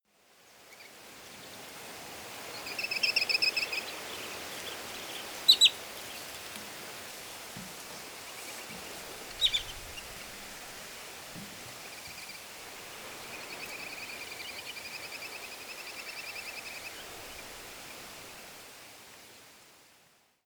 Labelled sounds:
Wood Sandpiper (Tringa glareola)
- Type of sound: call
- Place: Sentina Natural Regional Reserve, San Benedetto del Tronto, AP, Italy
- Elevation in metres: 0
- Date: 2017-07-27 14:30
- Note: Two birds bickering in shallow water